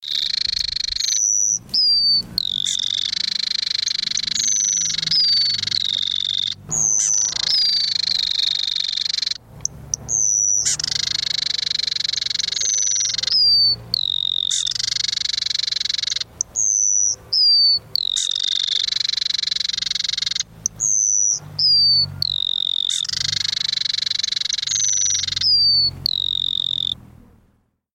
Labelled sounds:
Merida Wren (Cistothorus meridae)
- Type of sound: song
- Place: Pico el Aguila, Mérida, Venezuela
- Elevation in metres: 2500
- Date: 2010-10-10 00:00